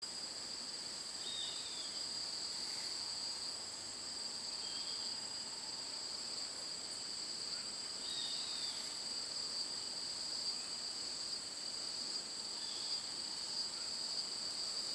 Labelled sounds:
Roadside Hawk (Rupornis magnirostris)
- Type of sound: call
- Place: San José de Payamino, Loreto, Orellana, Ecuador
- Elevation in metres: 300
- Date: 2019-02-14 11:00